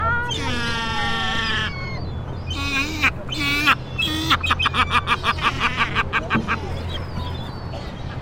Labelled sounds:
Caspian Gull (Larus cachinnans)
- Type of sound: call
- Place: Hamburg, Hamburg, Germany
- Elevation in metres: 0
- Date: 2019-11-24 11:00